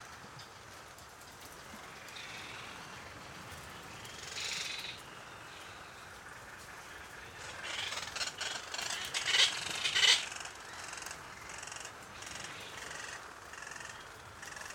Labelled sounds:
Black Noddy (Anous minutus)
- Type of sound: call
- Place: Wilson Island, Queensland, Australia
- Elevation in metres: 10
- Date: 2007-10-30 15:00
- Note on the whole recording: colony calls